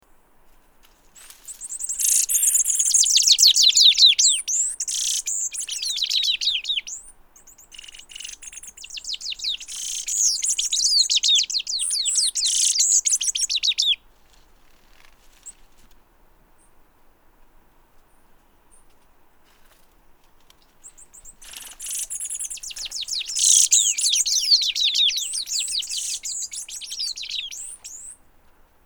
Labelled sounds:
Cuzco Brushfinch (Atlapetes canigenis)
- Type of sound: call
- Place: San Luis, Abra Malaga, Cusco dept., Peru
- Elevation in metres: 3000
- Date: 2011-03-24 10:00
- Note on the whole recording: in response to playback by a pair of birds on the edge of a large Chusquea bamboo stand